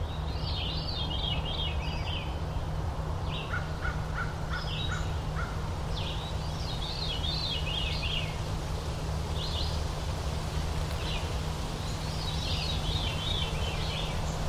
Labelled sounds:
Veery (Catharus fuscescens)
- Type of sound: song
- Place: Châteauguay, Canada
- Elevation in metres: 30
- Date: 2015-05-19 10:00